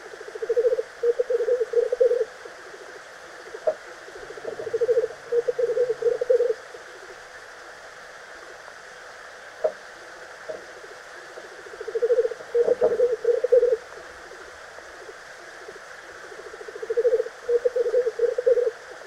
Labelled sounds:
Black Grouse (Lyrurus tetrix)
- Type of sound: song